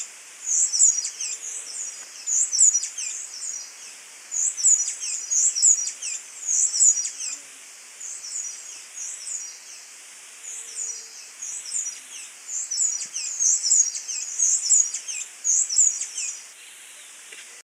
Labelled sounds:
Streak-throated Hermit (Phaethornis rupurumii)
- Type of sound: song